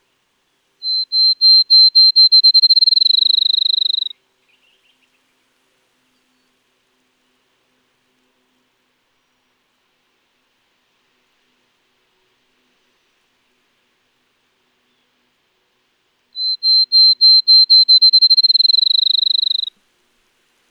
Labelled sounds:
Field Sparrow (Spizella pusilla)
- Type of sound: song